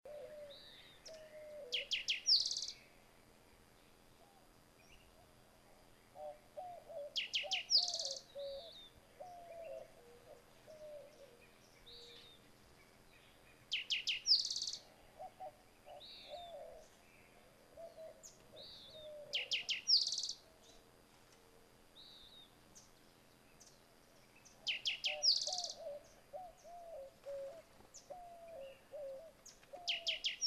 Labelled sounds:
Spotted Towhee (Pipilo maculatus)
- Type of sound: song
- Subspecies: montanus
- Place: Portal, Arizona, United States
- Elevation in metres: 1400
- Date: 2011-06-07 07:02